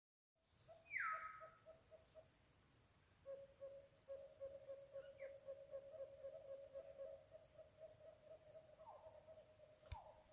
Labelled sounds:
Red-crowned Barbet (Psilopogon rafflesii)
- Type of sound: song
- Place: Teluk Meranti, Kabupaten Pelalawan, Riau, Indonesia
- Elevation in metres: 30
- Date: 2019-08-17 17:00